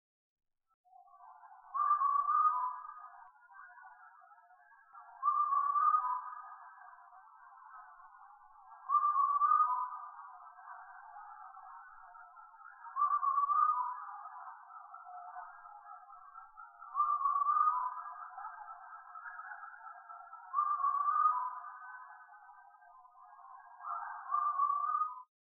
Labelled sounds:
Indian Cuckoo (Cuculus micropterus)
- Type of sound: song
- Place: Clement Town, Dehradun, Uttarakhand, India
- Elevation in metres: 600
- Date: 2017-05-12 20:30
- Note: Recorded in a suburban garden. Bird calling from about 50m away, unseen. Warm, clear evening